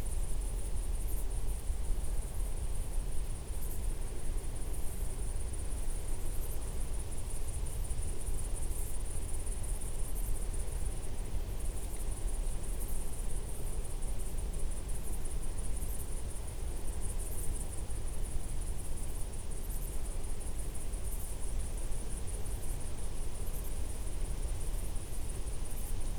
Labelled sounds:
Tawny Owl (Strix aluco)